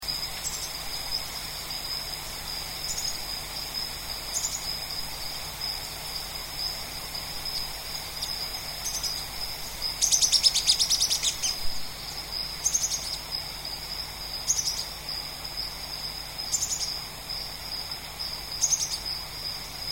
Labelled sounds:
Bay-ringed Tyrannulet (Phylloscartes sylviolus)
- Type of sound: call
- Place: Parque do Zizo, Sao Paulo State, Brazil
- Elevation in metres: 630
- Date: 2005-12-03 16:15
- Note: repeated calls by young, calling from nest under tree fern leaf. Near small stream inside forest. The single frivolous song is from parent